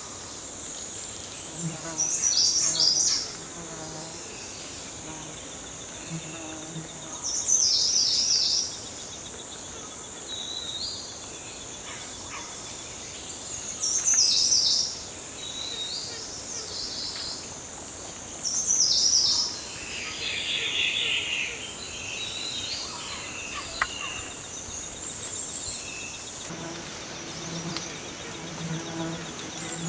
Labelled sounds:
Silver Pheasant (Lophura nycthemera)
- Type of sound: call